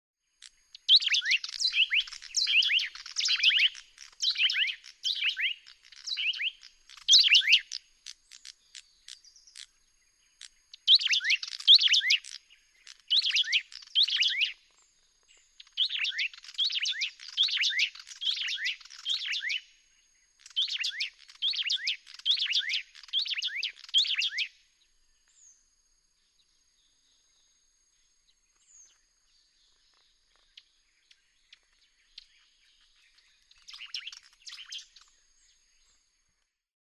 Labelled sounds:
Chubb's Cisticola (Cisticola chubbi)